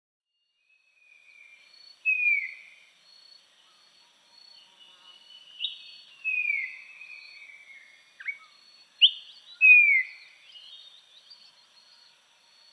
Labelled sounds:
Horsfield's Babbler (Malacocincla sepiaria)
- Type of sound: song
- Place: Kuala Terenggan area. Taman Negara, Pahang, Malaysia
- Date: 2014-06-03 09:30